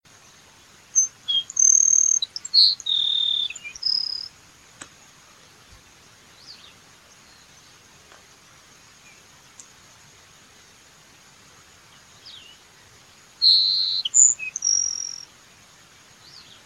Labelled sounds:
Grassland Sparrow (Ammodramus humeralis)
- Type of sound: song
- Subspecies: humeralis
- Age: adult
- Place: Barra de São Francisco, Espírito Santo, Brazil
- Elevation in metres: 240
- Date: 2018-11-28 11:00